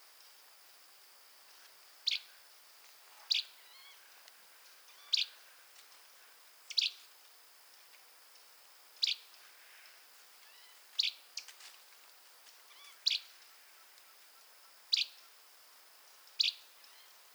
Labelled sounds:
American Grey Flycatcher (Empidonax wrightii)